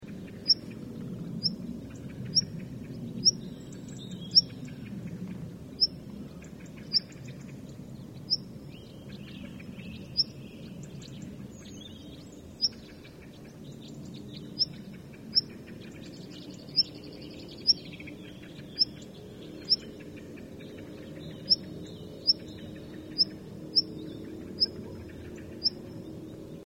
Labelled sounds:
Black Redstart (Phoenicurus ochruros)
- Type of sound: call
- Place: Navàs, El Bages, Catalunya, Spain
- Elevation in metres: 550
- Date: 2022-03-27 10:00